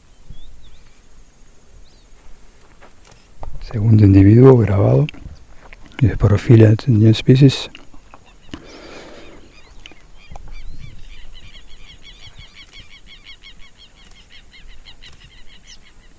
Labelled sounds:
Ibera Seedeater (Sporophila digiacomoi)